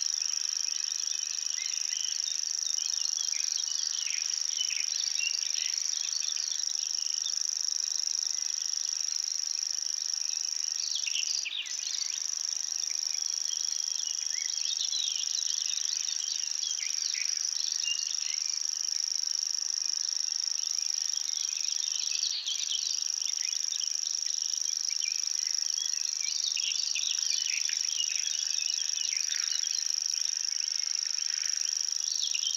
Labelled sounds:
Common Grasshopper Warbler (Locustella naevia)
- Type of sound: song